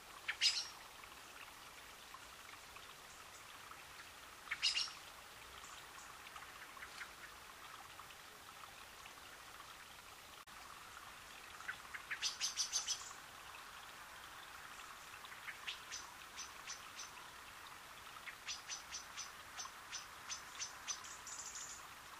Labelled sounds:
Common Blackbird (Turdus merula)